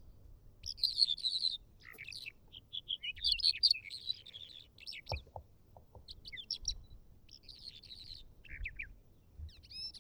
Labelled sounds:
Bimaculated Lark (Melanocorypha bimaculata)
- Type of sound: song